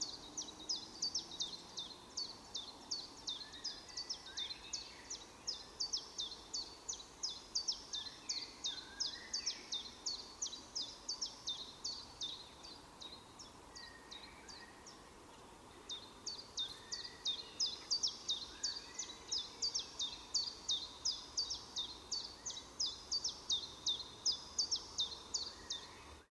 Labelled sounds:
Common Chiffchaff (Phylloscopus collybita)
- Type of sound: song